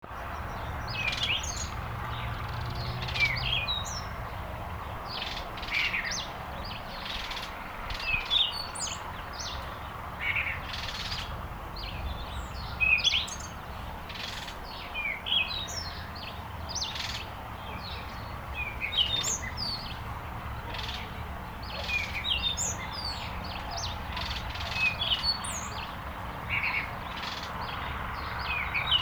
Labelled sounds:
Cape Robin-Chat (Cossypha caffra)
- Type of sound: song
- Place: Fleurdal suburb garden, Bloemfontein, Free State, South Africa
- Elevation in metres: 1500
- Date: 2019-10-02 06:30